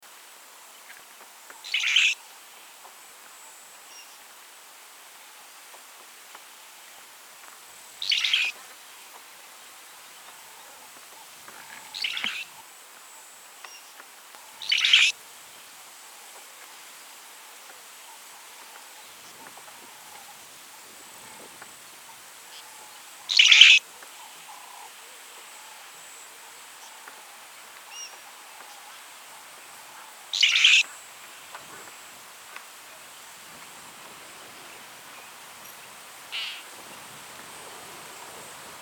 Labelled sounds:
Long-tailed Fiscal (Lanius cabanisi)
- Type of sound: call
- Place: Tarangire National Park, Tanzania
- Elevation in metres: 1200
- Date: 2017-10-30 09:47
- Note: Same bird as XC429657